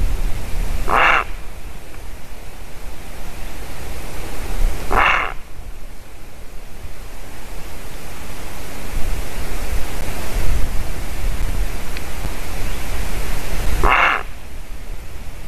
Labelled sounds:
Grey Heron (Ardea cinerea)
- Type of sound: call